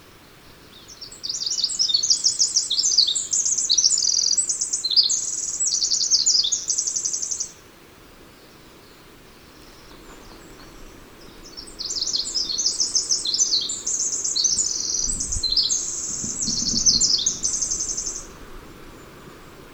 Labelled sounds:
Pacific Wren (Troglodytes pacificus)
- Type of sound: song